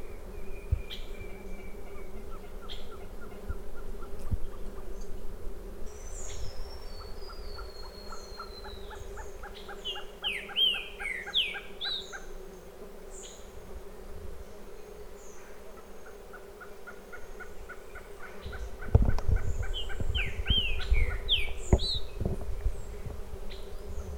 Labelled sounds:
Surucua Trogon (Trogon surrucura)
- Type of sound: song
- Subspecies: surrucura
- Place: Forestal Belga (Cruce Caballero), San Pedro, Misiones, Argentina
- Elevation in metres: 420
- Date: 2019-10-17 08:00
- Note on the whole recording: BLL531-15 "AVES ARGENTINAS/AOP Inventario Fauna"